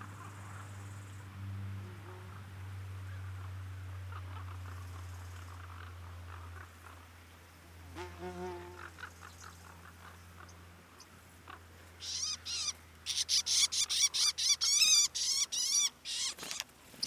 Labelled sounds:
Red-backed Shrike (Lanius collurio)